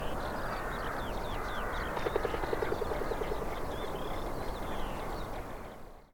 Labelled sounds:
Northern Shoveler (Spatula clypeata)
- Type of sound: wingbeat
- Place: Arrondissement de Fontenay-le-Comte (near Lairoux), Vendée, Pays de la Loire, France
- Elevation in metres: 0
- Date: 2022-02-25 10:30